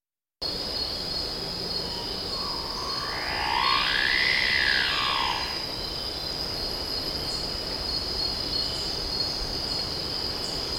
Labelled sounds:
Wattled Guan (Aburria aburri)
- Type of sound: song
- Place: Territorio Kofán, Ipiales, Nariño, Colombia
- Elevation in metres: 800